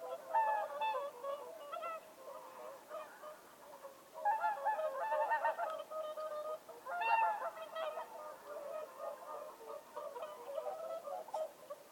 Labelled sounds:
Whooper Swan (Cygnus cygnus)